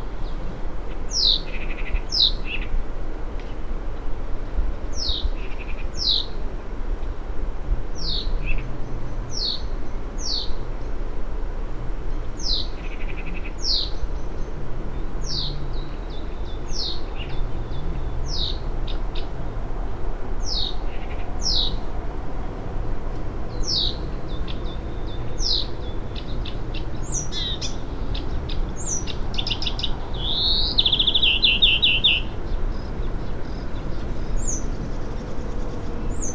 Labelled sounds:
Blyth's Reed Warbler (Acrocephalus dumetorum)
- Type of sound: song